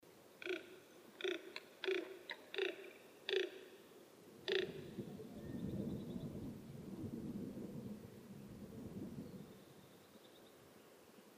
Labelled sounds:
Greater Roadrunner (Geococcyx californianus)
- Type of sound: bill rattle
- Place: Silver Creek, Cave Creek Canyon, Cochise County, Arizona, United States
- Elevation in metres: 1500
- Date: 2016-04-27 08:11